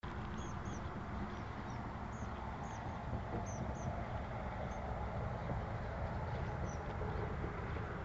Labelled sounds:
Tree Pipit (Anthus trivialis)
- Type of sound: flight call
- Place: Cheboksarskiy rayon, Mari El Republic, Russian Federation
- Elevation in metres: 50
- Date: 2013-08-13 06:30